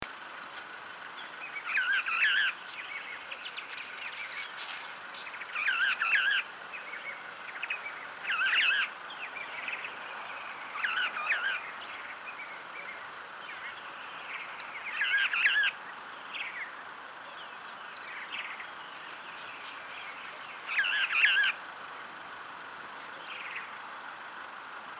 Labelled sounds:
Cape Starling (Lamprotornis nitens)
- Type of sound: call
- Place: Polokwane Game Reserve, Polokwane, Limpopo, South Africa
- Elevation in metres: 1300
- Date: 2019-10-29 10:55